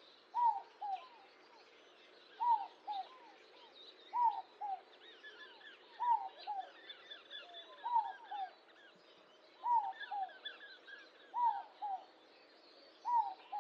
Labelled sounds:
Inca Dove (Columbina inca)
- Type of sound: song